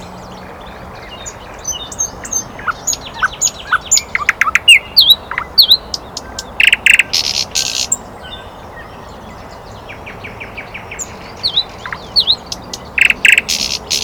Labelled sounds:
Thrush Nightingale (Luscinia luscinia)
- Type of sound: song